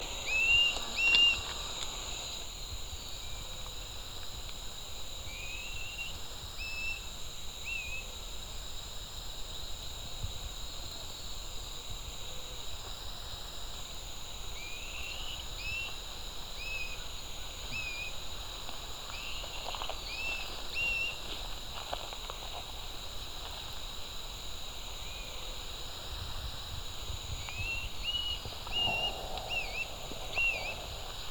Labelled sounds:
Grey-crowned Flatbill (Tolmomyias poliocephalus)
- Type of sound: song
- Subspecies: poliocephalus
- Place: Sao Gabriel da Cachoeira area, Amazonas, Brazil
- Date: 2006-07-19 10:30
- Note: ID certainty 100%. (Archiv. tape 392 side A track 25 seq. A)